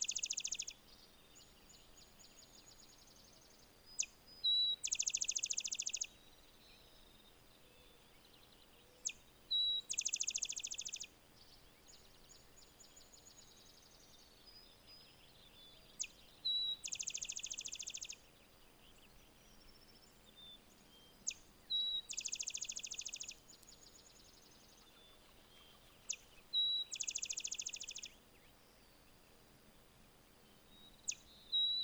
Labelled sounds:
Rufous-winged Sparrow (Peucaea carpalis)
- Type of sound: song